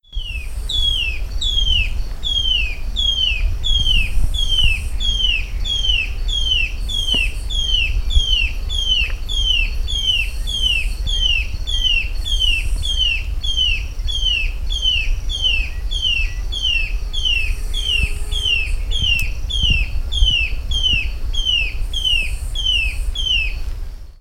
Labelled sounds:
Crescent-chested Puffbird (Malacoptila striata)
- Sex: male
- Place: Bairro do Guaraú, Peruíbe, São Paulo State, Brazil
- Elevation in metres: 5
- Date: 2008-12-11 09:00